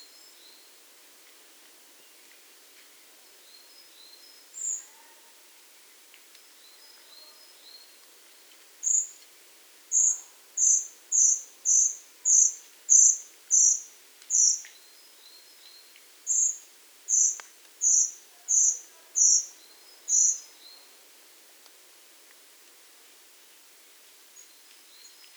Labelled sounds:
Eurasian Treecreeper (Certhia familiaris)
- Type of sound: alarm call, call, flight call
- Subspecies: corsa
- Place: Quenza, Corse-du-Sud, Corse, France
- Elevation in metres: 1200
- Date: 2019-04-06 07:00